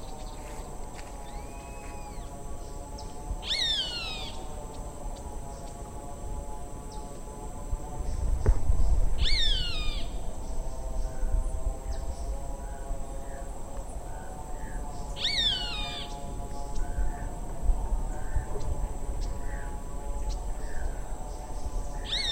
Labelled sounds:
Roadside Hawk (Rupornis magnirostris)